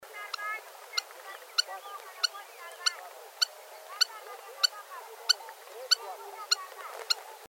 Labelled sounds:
Spur-winged Lapwing (Vanellus spinosus)
- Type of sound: call
- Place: Bafatá, Guinea-Bissau
- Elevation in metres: 10
- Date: 2019-03-18 09:30